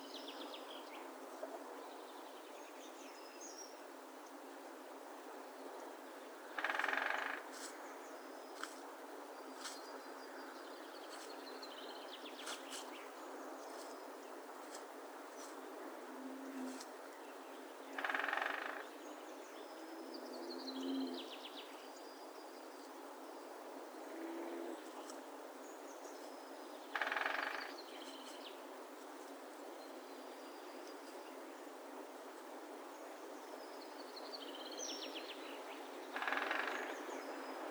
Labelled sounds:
Lesser Spotted Woodpecker (Dryobates minor)
- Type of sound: drumming